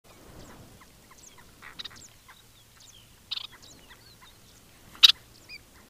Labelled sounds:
Little Tern (Sternula albifrons)
- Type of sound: flight call
- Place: salinas de bonanza, sanlúcar de barrameda, cádiz, andalucía, Spain
- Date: 2016-06-18